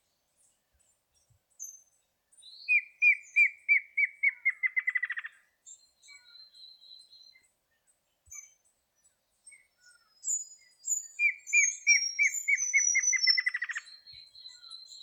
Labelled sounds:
Plain Antvireo (Dysithamnus mentalis)
- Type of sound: song